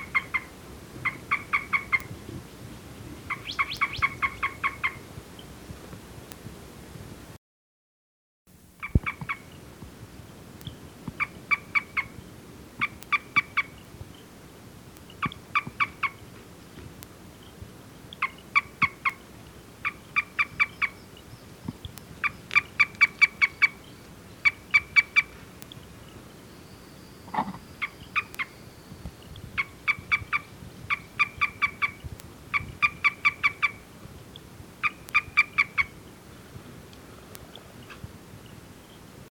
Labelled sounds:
Blackish Tapaculo (Scytalopus latrans)
- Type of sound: song